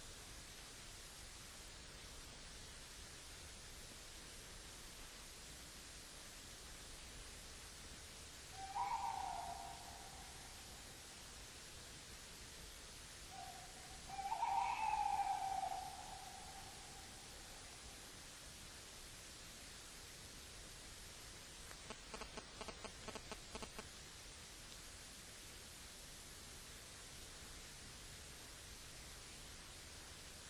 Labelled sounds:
Tawny Owl (Strix aluco)